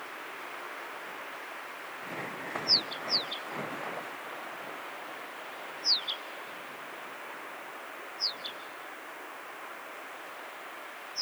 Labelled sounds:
New Zealand Pipit (Anthus novaeseelandiae)
- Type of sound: song